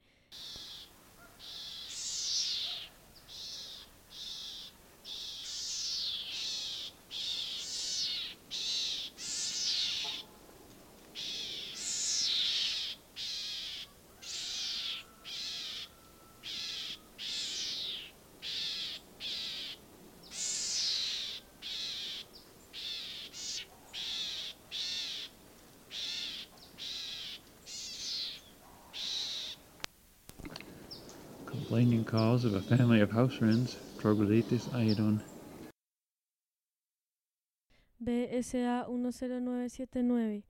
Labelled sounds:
House Wren (Troglodytes aedon)
- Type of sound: call
- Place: Cundinamarca, Tabio, Finca Agua Caliente, 1Km al oeste de Tabio, Colombia
- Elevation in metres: 2600
- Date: 1992-12-30